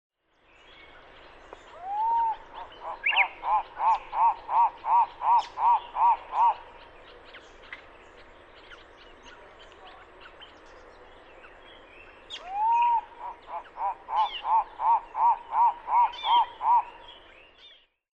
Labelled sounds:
White-crested Turaco (Tauraco leucolophus)
- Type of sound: song
- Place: Murchison falls National Park, Uganda
- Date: 2022-06-16 10:00